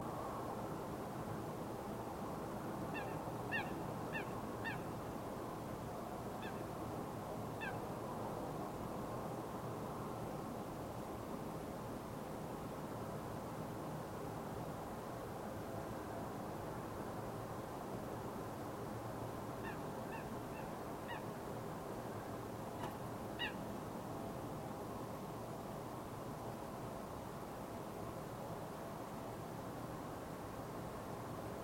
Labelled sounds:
Eurasian Coot (Fulica atra)
- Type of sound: call, nocturnal flight call
- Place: Driel, Overbetuwe, Gelderland, Netherlands
- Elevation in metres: 10
- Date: 2017-03-03 23:45